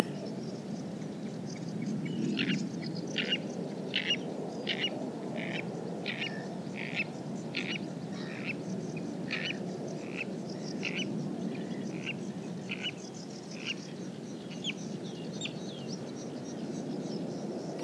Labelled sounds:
Roseate Tern (Sterna dougallii)
- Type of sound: flight call
- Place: Tacumshane, Wexford, County Wexford, Ireland
- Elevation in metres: 0
- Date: 2022-05-11 07:30